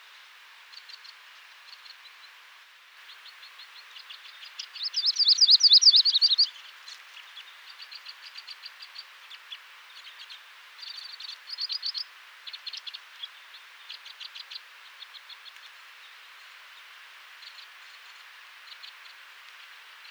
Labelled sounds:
Two-barred Crossbill (Loxia leucoptera)